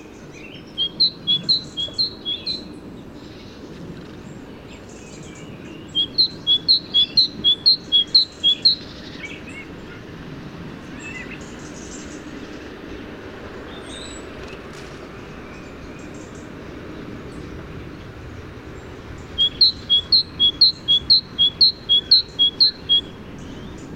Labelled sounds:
Great Tit (Parus major)
- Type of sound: song